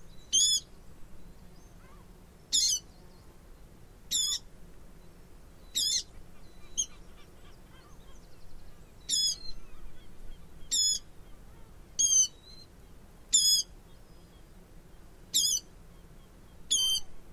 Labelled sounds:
Water Rail (Rallus aquaticus)
- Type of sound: call